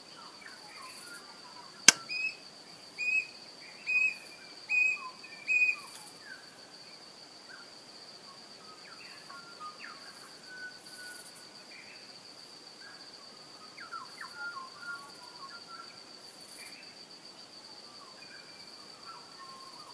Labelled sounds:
Brush Cuckoo (Cacomantis variolosus)
- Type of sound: call